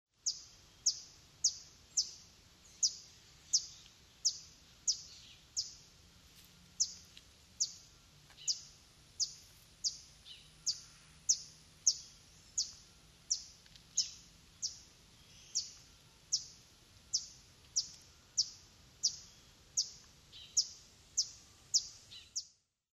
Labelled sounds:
Bay-breasted Warbler (Setophaga castanea)
- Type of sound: call
- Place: Cerro Ancón, Panama
- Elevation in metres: 200
- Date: 2011-01-01 09:24
- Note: Natural vocalization. Appeared to be a female. Foraging at edge of secondary woodland